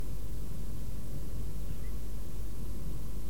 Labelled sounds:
Sandwich Tern (Thalasseus sandvicensis)
- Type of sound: flight call, nocturnal flight call
- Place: Great Britain (near Hunmanby), North Yorkshire, England, United Kingdom
- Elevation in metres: 60
- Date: 2020-05-08 22:58